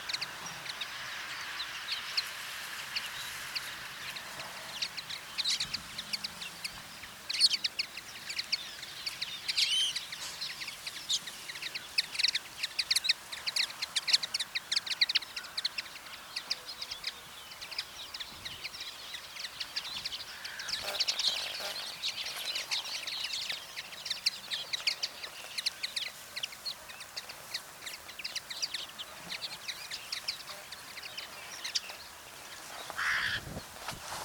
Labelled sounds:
Common Linnet (Linaria cannabina)
- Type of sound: call